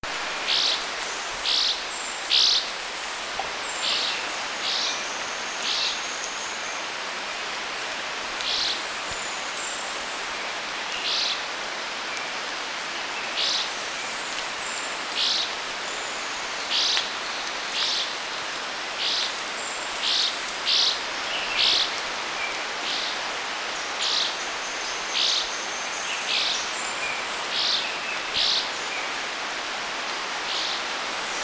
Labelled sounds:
Southern Rough-winged Swallow (Stelgidopteryx ruficollis)
- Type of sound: call, flight call
- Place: Ilhabela, São Paulo, Brazil
- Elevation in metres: 190
- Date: 2013-12-19 06:00